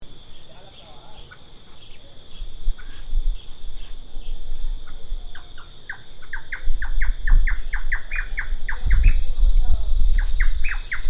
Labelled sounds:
Bicolored Wren (Campylorhynchus griseus)
- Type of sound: song
- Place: Ebéjico, Antioquia, Colombia
- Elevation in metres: 1100
- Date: 2017-06-30 09:30
- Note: I observed a family group on the vegetation around the trail. Recording distance was probably 15 meters